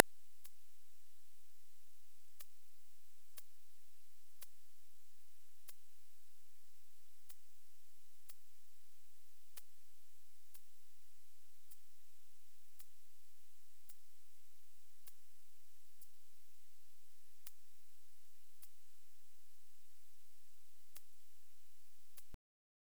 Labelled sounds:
Raymond's Bush-cricket (Yersinella raymondii)
- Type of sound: ? calling song
- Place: Baden-Württemberg, Walldorf bei Mannheim, 4 ix 2018, coll. Karsten Mosny, location:, Germany
- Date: 2018-09-11 20:39